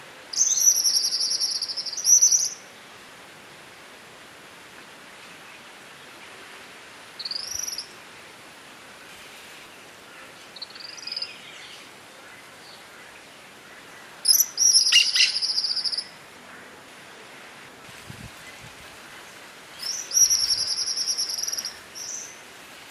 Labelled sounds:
Tropical Kingbird (Tyrannus melancholicus)
- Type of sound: song
- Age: adult
- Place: Reserva do Setor Sítio de Recreio Caraíbas-Goiânia, Goiás, Brazil
- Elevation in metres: 750
- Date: 2022-08-27 12:15